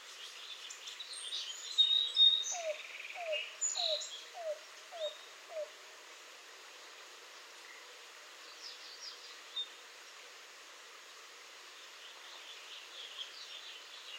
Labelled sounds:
Yellow-billed Cuckoo (Coccyzus americanus)
- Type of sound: song